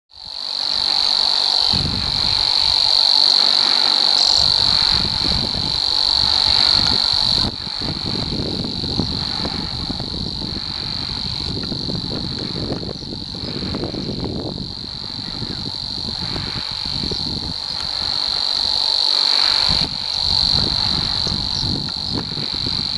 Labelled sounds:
Savi's Warbler (Locustella luscinioides)
- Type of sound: song
- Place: Hortobágy, Balmazújvárosi, Hajdú-Bihar, Hungary
- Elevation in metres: 90
- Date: 2015-05-14 06:30
- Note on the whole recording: Converted to mp3 from a film recording made with a Canon PowerShot SX50 HS. Volume increased, length shortened. Singing from phragmites in a ditch